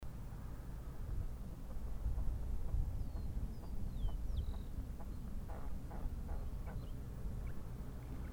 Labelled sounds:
Andean Coot (Fulica ardesiaca)
- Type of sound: Song
- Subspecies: ardesiaca
- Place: Laguna de Huancar, Abra Pampa, Jujuy, Argentina
- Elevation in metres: 3500
- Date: 2012-02-12 15:00